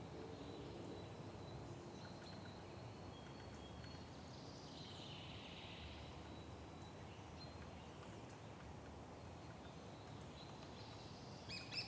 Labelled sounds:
Lesser Spotted Woodpecker (Dryobates minor)
- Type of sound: song